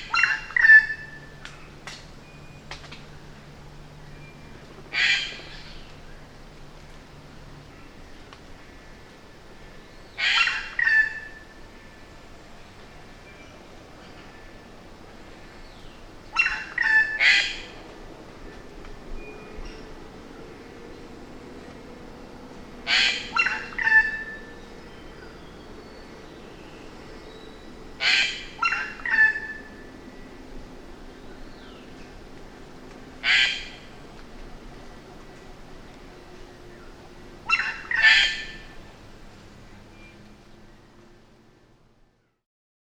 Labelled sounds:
Bornean Treepie (Dendrocitta cinerascens)
- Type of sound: song